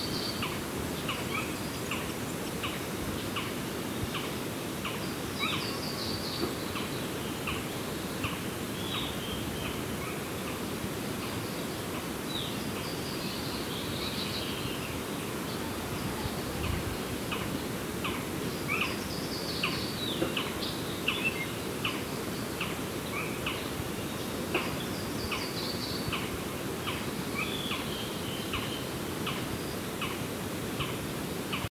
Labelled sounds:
Long-tailed Tapaculo (Scytalopus micropterus)
- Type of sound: duet